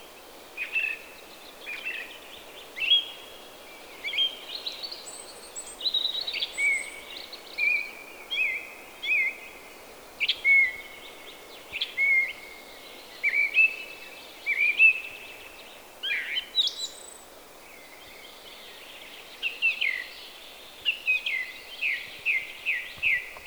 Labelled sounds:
Song Thrush (Turdus philomelos)
- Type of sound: song